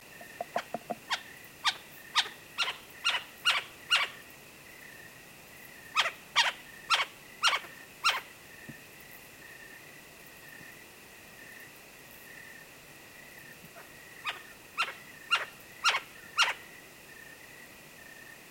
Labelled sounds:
Western Screech Owl (Megascops kennicottii)
- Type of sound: alarm call
- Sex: male
- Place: Muir Peak, San Gabriel Mountains, Los Angeles County, California, United States
- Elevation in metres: 1400
- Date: 2016-07-05 20:34
- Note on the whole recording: Heard in response to playback of a spotted owl recording. Recorded at a range of about 8 meters on a north-facing slope while the bird was perched in a bigcone Douglas-fir. There are also canyon live oaks and chaparral in the area, which partially burned in 2009. Equipment: Sony PCM-M10 recorder and a Sennheiser MKE400 microphone. Modifications to the file: cropped. Unfortunately, no spotted owls responded